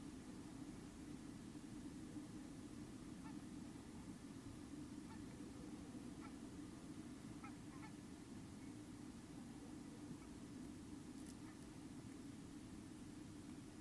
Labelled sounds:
Greater White-fronted Goose (Anser albifrons)
- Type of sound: nocturnal flight call
- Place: Ireland (near Waterford), Kilkenny, County Kilkenny, Ireland
- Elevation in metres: 40
- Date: 2020-10-03 01:08